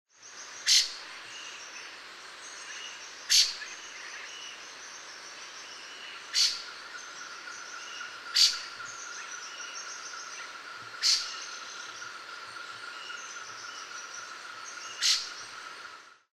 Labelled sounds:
Austral Thrush (Turdus falcklandii)
- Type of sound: call
- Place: Reserva Nacional Altos de Lircay, VII Región, Chile
- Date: 2018-12-01 08:30